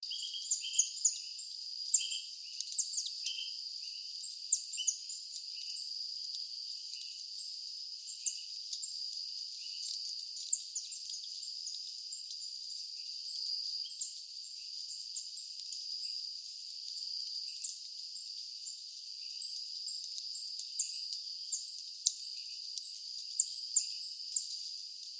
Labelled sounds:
Negros Striped Babbler (Zosterornis nigrorum)
- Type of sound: call
- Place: Mt. Talinas, Negros Oriental, Philippines
- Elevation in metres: 1400
- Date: 2016-05-16 07:30